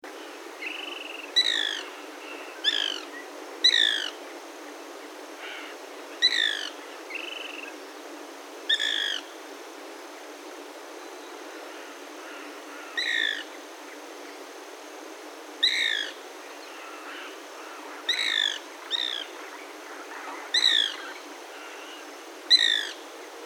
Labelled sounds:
White Woodpecker (Melanerpes candidus)
- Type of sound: song
- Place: Canaã dos Carajás, Canaã dos Carajás, Pará, Brazil
- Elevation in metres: 240
- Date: 2015-02-01 08:00